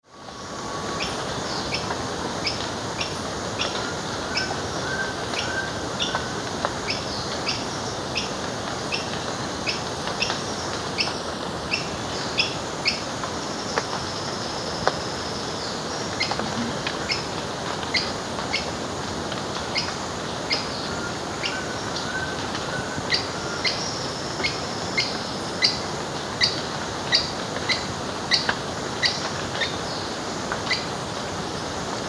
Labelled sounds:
White-eyed Tody-Tyrant (Hemitriccus zosterops)
- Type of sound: call
- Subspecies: zosterops
- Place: Morona-Santiago: e-slope Cord. de Cutucú: Uuntsuants, Ecuador
- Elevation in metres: 1025
- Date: 2002-01-25 13:22